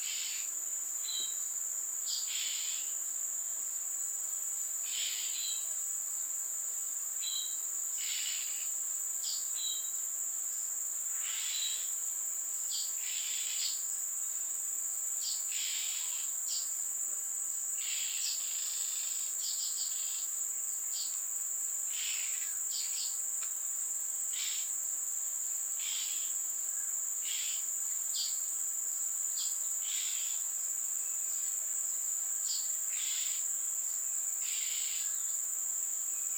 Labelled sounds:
Oriental Reed Warbler (Acrocephalus orientalis)